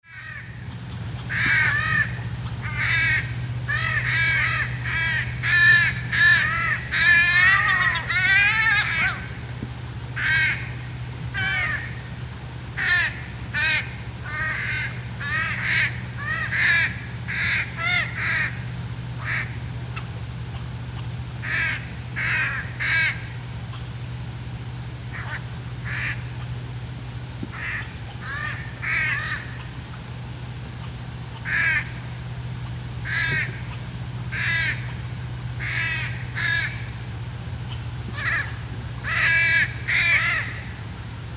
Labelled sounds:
American Crow (Corvus brachyrhynchos)
- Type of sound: begging call, call
- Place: British Columbia: Brickley Bay, East Thurlow Island, Canada
- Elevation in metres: 0
- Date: 2017-08-14 08:15